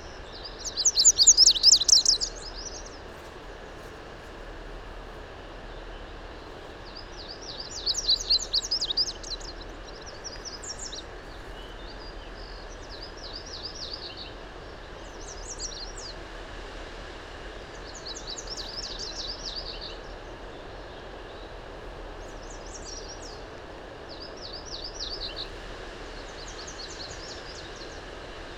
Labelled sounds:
MacGillivray's Warbler (Geothlypis tolmiei)
- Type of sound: song